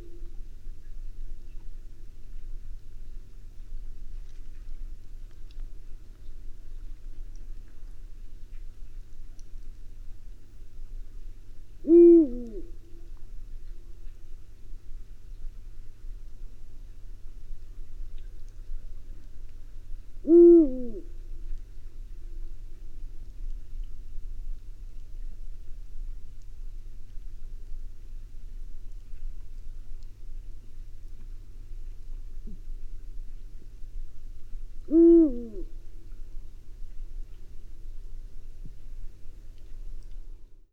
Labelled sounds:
Eurasian Eagle-Owl (Bubo bubo)
- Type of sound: song